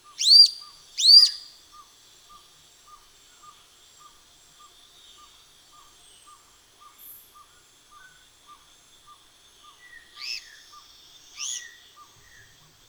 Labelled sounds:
Orange-eyed Flatbill (Tolmomyias traylori)
- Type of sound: song